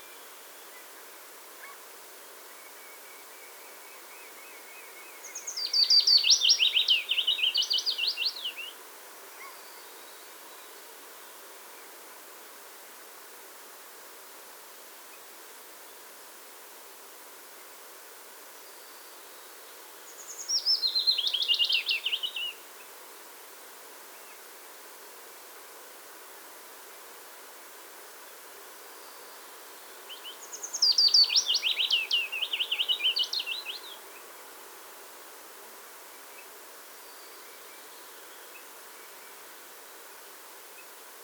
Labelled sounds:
Willow Warbler (Phylloscopus trochilus)
- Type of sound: song